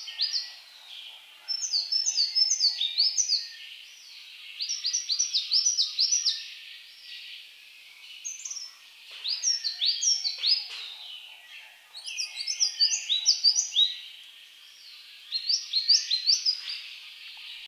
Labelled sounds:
Yellow-throated Woodland Warbler (Phylloscopus ruficapilla)
- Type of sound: song